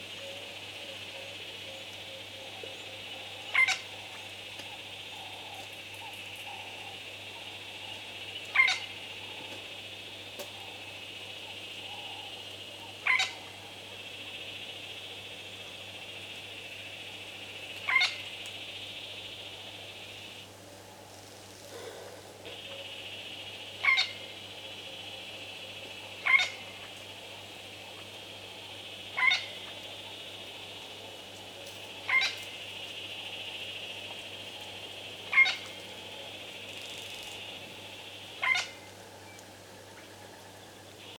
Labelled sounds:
Fork-tailed Drongo (Dicrurus adsimilis)
- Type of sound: call